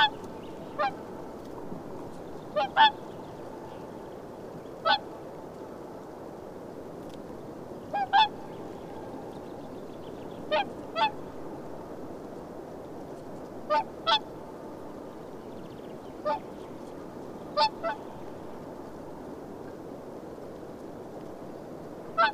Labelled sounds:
Whooper Swan (Cygnus cygnus)